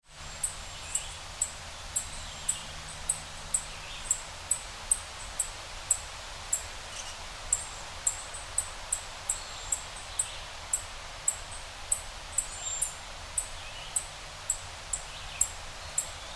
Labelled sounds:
Chipping Sparrow (Spizella passerina)
- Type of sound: alarm call
- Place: Cambridge, Hamilton Division, Ontario, Canada
- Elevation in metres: 280
- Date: 2019-07-13 10:35
- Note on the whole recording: Multiple birds, low to the ground